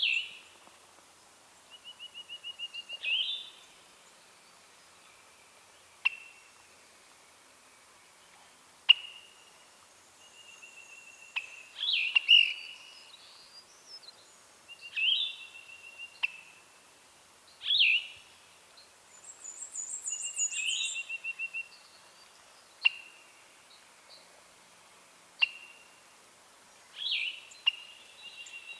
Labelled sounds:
Yellow-throated Vireo (Vireo flavifrons)
- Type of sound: song